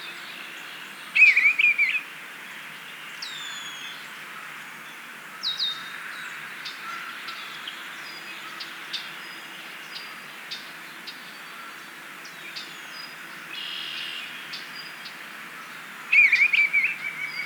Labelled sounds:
Eastern Bluebird (Sialia sialis)
- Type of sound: song